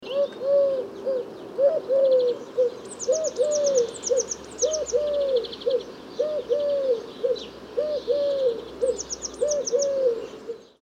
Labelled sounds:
Eurasian Collared Dove (Streptopelia decaocto)
- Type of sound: song
- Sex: male
- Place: Til-Châtel, Côte-d'Or, Bourgogne Franche-Comté, France
- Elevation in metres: 260
- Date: 2017-04-21 09:00